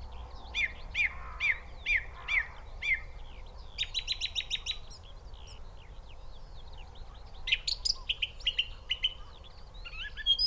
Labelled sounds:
Song Thrush (Turdus philomelos)
- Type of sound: song